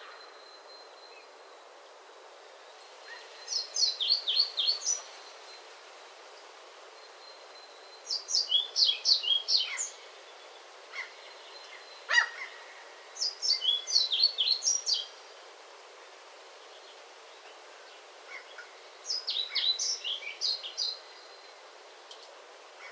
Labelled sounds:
Hooded Crow (Corvus cornix)
- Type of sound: call